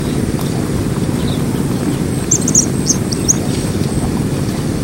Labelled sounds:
Bengal Bush Lark (Mirafra assamica)
- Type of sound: song
- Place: Ledo Railway Station (near Ledo), Tinsukia, Arunachal Pradesh, India
- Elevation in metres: 150
- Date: 2013-11-03 08:30